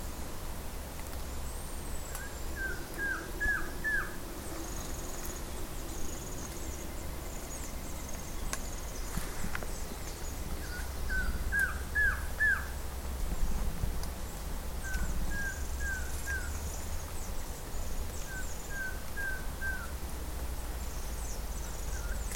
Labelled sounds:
Masked Trogon (Trogon personatus)
- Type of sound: song
- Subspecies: heliothrix
- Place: Carpish Tunnel track, Huanuco, Peru
- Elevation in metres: 2700
- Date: 2013-06-23 07:30